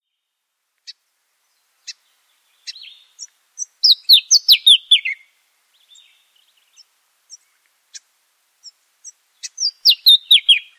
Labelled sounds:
Grey Sunbird (Cyanomitra veroxii)
- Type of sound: song
- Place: Ndlambe Local Municipality (near Port Alfred), Western District, Eastern Cape, South Africa
- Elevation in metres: 40
- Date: 2022-06-02 10:23